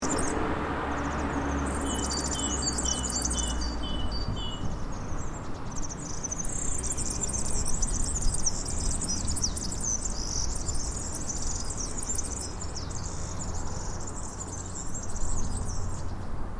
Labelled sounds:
European Serin (Serinus serinus)
- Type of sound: song
- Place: Göttingen, Parkfriedhof Junkerberg cementery, Germany
- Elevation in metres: 180
- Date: 2019-04-14 09:00
- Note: One male seen and heard on a isolated tree into the cementery. Recording distance was 15 meters